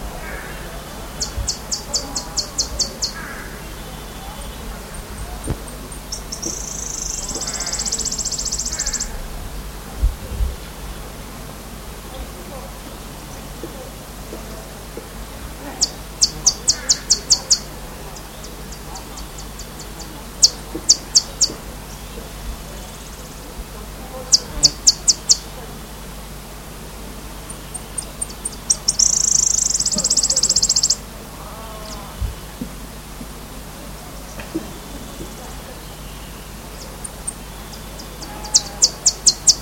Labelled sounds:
Gansu Leaf Warbler (Phylloscopus kansuensis)
- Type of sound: song